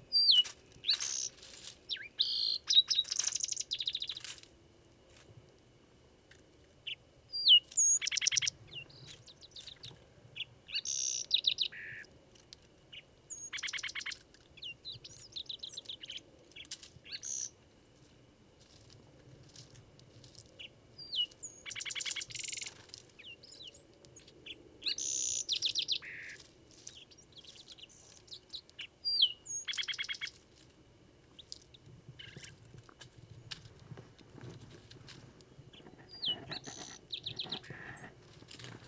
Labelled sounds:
Green-tailed Towhee (Pipilo chlorurus)
- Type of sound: song